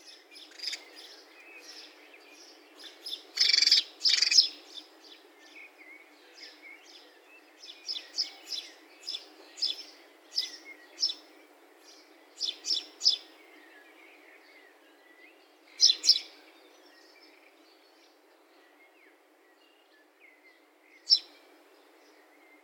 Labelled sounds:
House Sparrow (Passer domesticus)